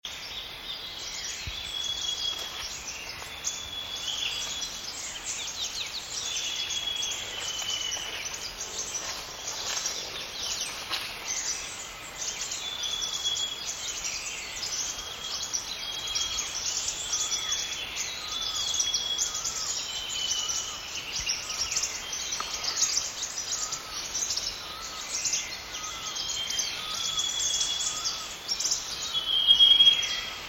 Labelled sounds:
Green-tailed Sunbird (Aethopyga nipalensis)
- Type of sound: song
- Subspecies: nipalensis
- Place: Lava, Darjeeling, West Bengal, India
- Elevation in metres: 700
- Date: 2003-04-15 11:30